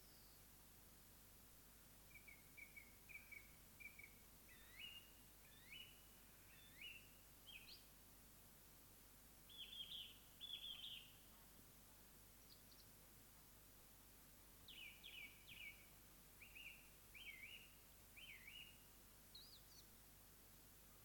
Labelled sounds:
Song Thrush (Turdus philomelos)
- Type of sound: song